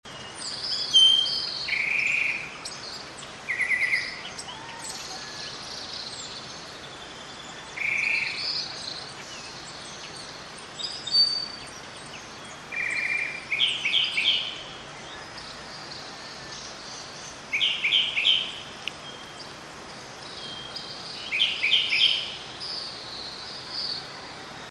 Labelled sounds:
Northern Mockingbird (Mimus polyglottos)
- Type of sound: song
- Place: Playa Bávaro, Punta Cana, Dominican Republic
- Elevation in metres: 5
- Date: 2012-06-09 07:30